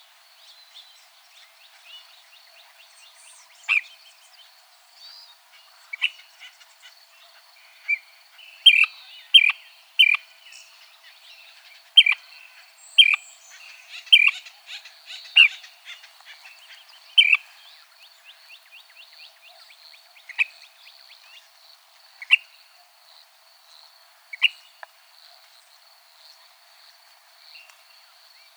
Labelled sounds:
Ash-throated Flycatcher (Myiarchus cinerascens)
- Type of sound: call